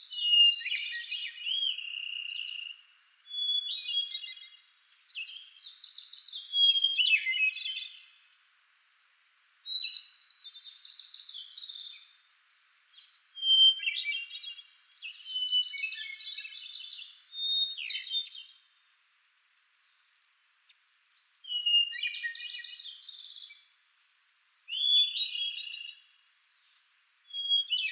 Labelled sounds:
Hermit Thrush (Catharus guttatus)
- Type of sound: song